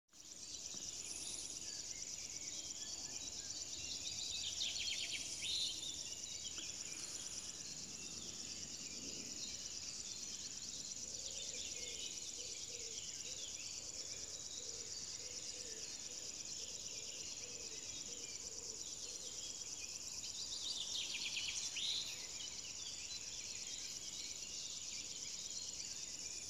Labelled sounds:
River Warbler (Locustella fluviatilis)
- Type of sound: song
- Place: Scherpenheuvel-Zichem, Vlaams-Brabant, Vlaanderen, Belgium
- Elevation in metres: 20
- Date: 2019-06-20 05:15